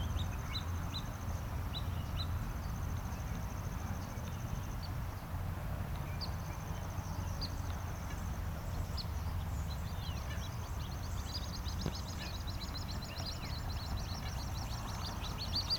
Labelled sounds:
Little Grebe (Tachybaptus ruficollis)